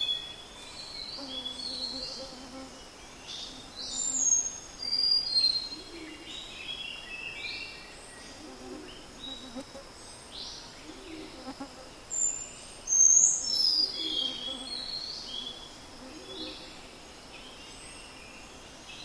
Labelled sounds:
White-throated Jungle Flycatcher (Vauriella albigularis)
- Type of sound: song